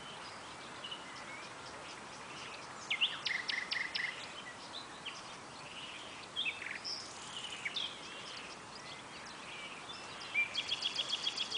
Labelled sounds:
Common Nightingale (Luscinia megarhynchos)
- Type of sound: song